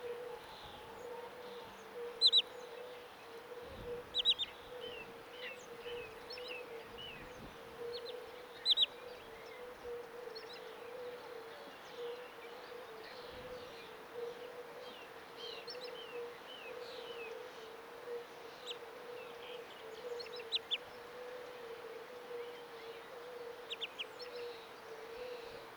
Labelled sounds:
Wood Sandpiper (Tringa glareola)
- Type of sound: call, flight call
- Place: Spytkowice, pow.wadowicki, woj.małopolskie, Poland
- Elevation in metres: 220
- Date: 2022-05-26 19:00